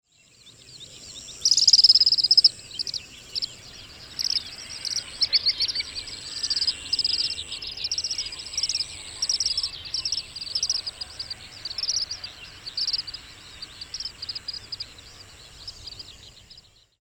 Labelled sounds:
Temminck's Stint (Calidris temminckii)
- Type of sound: call
- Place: Hessaraghatta Kere, Karnataka, India
- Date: 2019-04-03 6:12